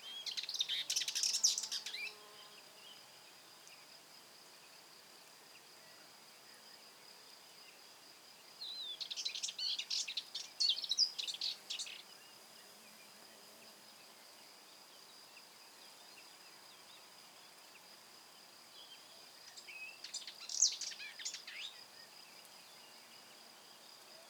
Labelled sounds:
Eastern Subalpine Warbler (Curruca cantillans)